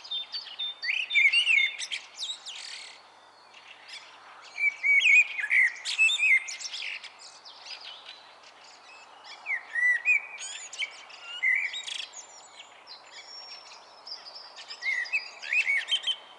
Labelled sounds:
Common Blackbird (Turdus merula)
- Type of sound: song